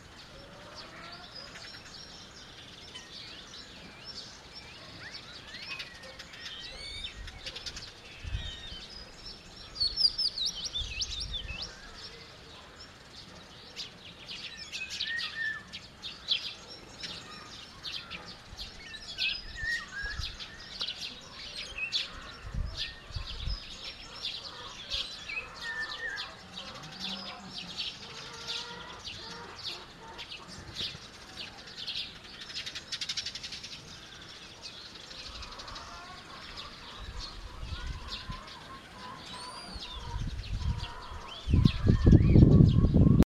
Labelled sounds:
Common Starling (Sturnus vulgaris)
- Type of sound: song